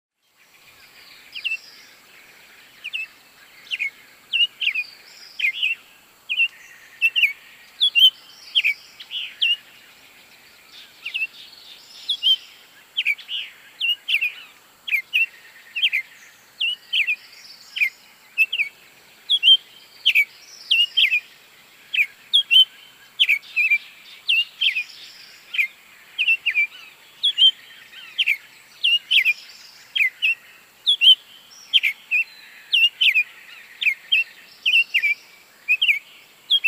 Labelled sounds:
Summer Tanager (Piranga rubra)
- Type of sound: song
- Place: by bridge on Bridge Road, Tubac, Arizona, United States
- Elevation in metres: 1000
- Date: 2019-07-26 05:11